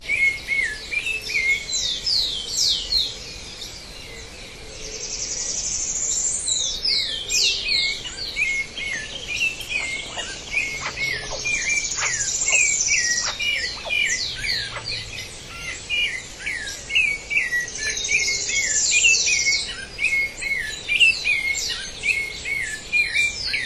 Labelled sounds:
Rufous-bellied Thrush (Turdus rufiventris)
- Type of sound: song
- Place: Arroyo Mataojo -Salto, Uruguay
- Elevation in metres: 140
- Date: 2011-10-23 06:00